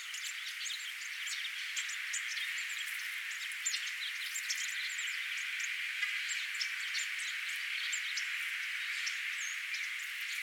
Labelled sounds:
American Bushtit (Psaltriparus minimus)
- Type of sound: call